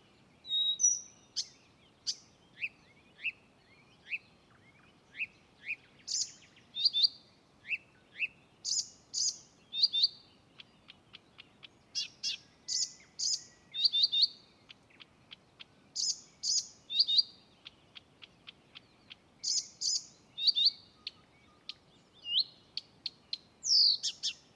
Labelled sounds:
Blyth's Reed Warbler (Acrocephalus dumetorum)
- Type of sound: song